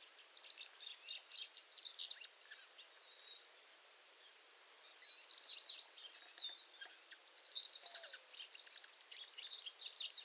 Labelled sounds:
Lawrence's Goldfinch (Spinus lawrencei)